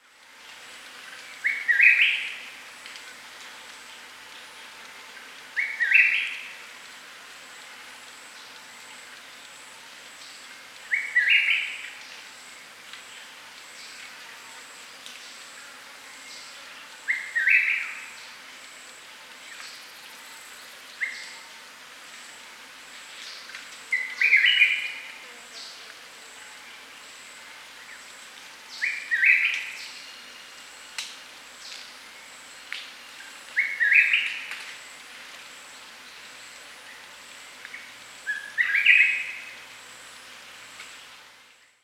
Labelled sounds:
Black-crested Bulbul (Rubigula flaviventris)
- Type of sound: song
- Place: Huai Kha Khaeng Wildlife Sanctuary, Mae Poen District, Nakhon Sawan, Thailand
- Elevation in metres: 220
- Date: 2014-07-23 09:00